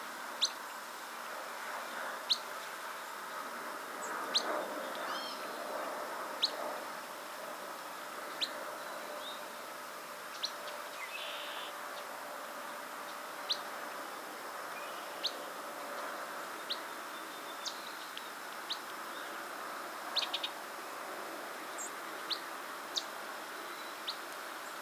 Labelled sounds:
Willow Flycatcher (Empidonax traillii)
- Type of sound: call
- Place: Jamaica Bay Wildlife Refuge, Queens, New York, United States
- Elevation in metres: 0
- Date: 2017-07-31 07:47
- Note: Constantly calling Willow Flycatcher; couldn't get particularly close, as the bird was well off the trail. Note also the Chipping Sparrow flight call at 21.8 sec